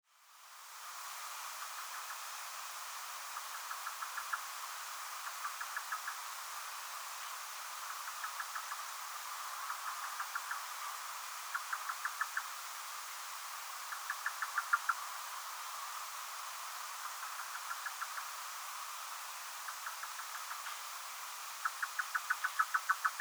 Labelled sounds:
Grey Nightjar (Caprimulgus jotaka)
- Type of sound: song
- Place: Heilongtan Park, Lijiang, Yunnan, China
- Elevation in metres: 2400
- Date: 2021-07-10 03:00